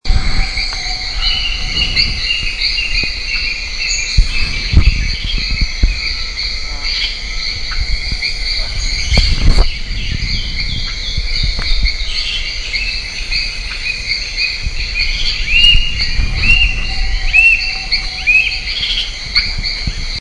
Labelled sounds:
Strong-billed Woodcreeper (Xiphocolaptes promeropirhynchus)
- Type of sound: song
- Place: Brazil Belo Monte, right bank of Rio Xingu, Pará, Brazil
- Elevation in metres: 70
- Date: 2008-02-04 06:30